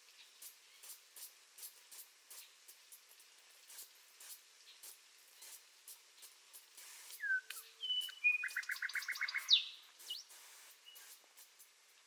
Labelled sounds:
Sinaloa Wren (Thryophilus sinaloa)
- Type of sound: song